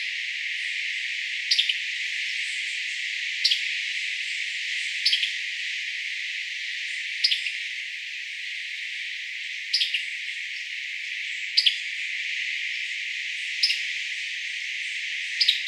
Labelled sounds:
Summer Tanager (Piranga rubra)
- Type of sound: call